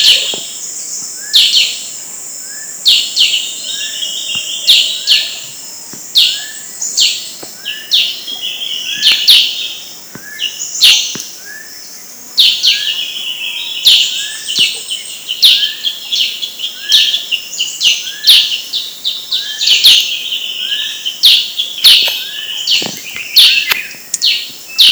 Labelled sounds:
Rufous-collared Kingfisher (Actenoides concretus)
- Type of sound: song